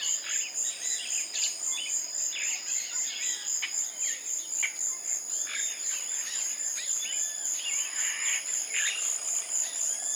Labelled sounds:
Oriole Blackbird (Gymnomystax mexicanus)